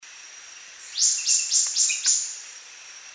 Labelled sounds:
Plain Xenops (Xenops minutus)
- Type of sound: song
- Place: Estação Ecológica de Murici, Murici, Alagoas, Brazil
- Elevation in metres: 580
- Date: 2007-04-22 9:05
- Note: DCB 579-12e